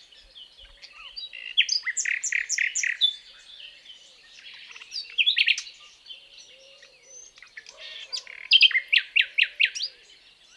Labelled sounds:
Common Nightingale (Luscinia megarhynchos)
- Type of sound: song